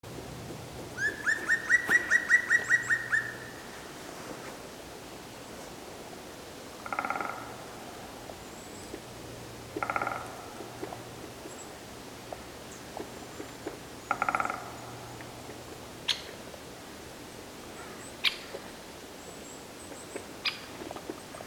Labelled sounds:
Black Woodpecker (Dryocopus martius)
- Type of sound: call
- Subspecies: martius
- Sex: female
- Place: Zvenigovskiy rayon, Respublika Mariy El, Russian Federation
- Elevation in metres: 80
- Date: 2015-03-15 08:30